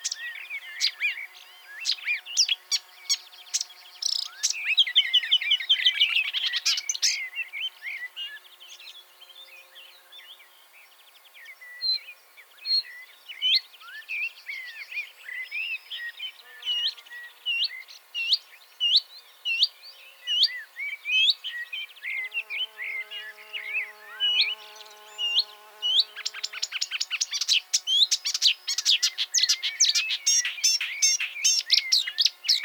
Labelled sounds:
Marsh Warbler (Acrocephalus palustris)